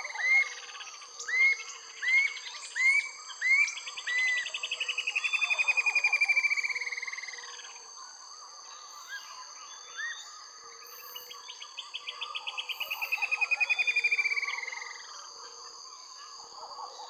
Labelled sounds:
Straight-billed Woodcreeper (Dendroplex picus)
- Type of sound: song